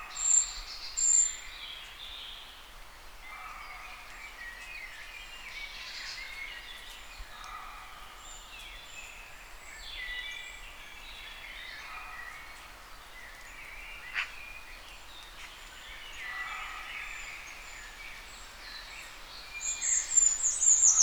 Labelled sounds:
Eurasian Treecreeper (Certhia familiaris)